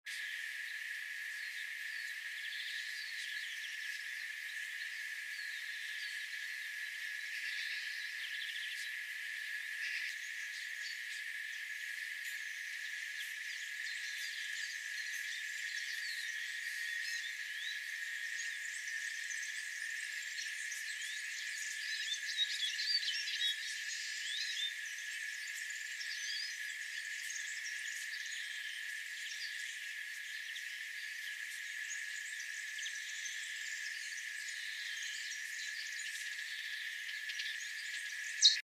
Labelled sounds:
Eurasian Siskin (Spinus spinus)
- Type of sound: flight call, song
- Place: parque del alamillo, sevilla, andalucía, Spain
- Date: 2015-03-14